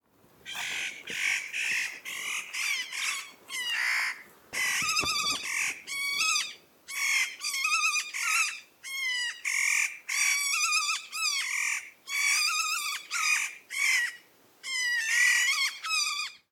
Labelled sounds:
Spotted Nutcracker (Nucifraga caryocatactes)
- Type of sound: begging call, call
- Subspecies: macrorhynchos
- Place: Frösön, Östersund Municipality, Jämtlands län, Sweden
- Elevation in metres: 360
- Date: 2022-07-20 16:30